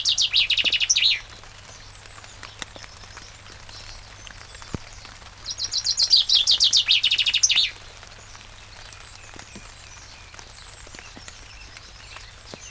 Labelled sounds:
Common Chaffinch (Fringilla coelebs)